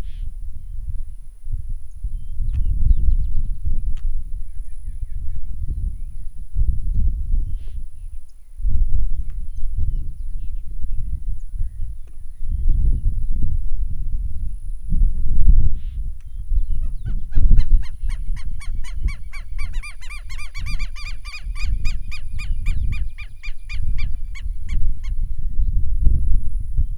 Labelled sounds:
Southern Lapwing (Vanellus chilensis)
- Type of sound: call